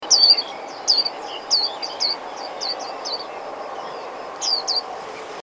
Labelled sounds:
Warbling White-eye (Zosterops japonicus)
- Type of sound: call, flight call
- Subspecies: simplex
- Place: Hong Kong, North District, New Territories, China
- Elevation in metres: 5
- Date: 2013-11-16 09:30